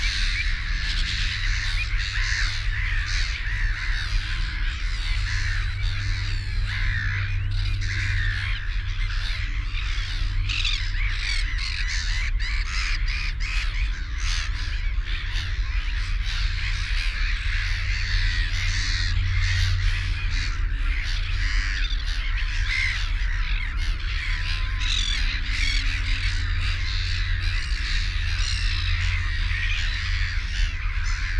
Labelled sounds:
Black-headed Gull (Chroicocephalus ridibundus)
- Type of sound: call